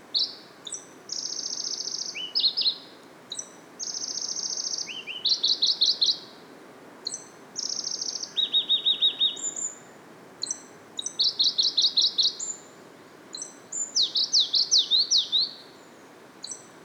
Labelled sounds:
Pallas's Leaf Warbler (Phylloscopus proregulus)
- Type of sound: song